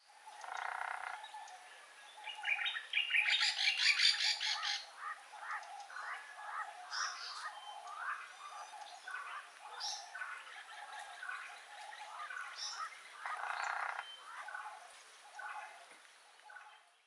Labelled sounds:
Cardinal Woodpecker (Dendropicos fuscescens)
- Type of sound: call, drumming
- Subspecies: lafresnayi
- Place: Réserve Naturelle Communautaire de Dindefelo, Kédougou, Senegal
- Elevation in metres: 240
- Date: 2018-02-25 08:00